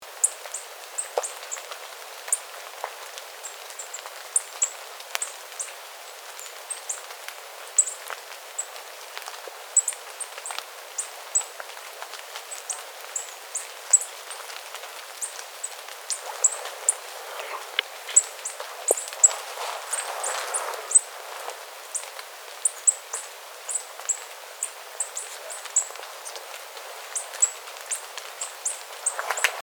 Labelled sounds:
Black-backed Bush Tanager (Urothraupis stolzmanni)
- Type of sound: call
- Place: Papallacta Pass, Napo, Ecuador
- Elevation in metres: 3600
- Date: 2008-01-13 10:40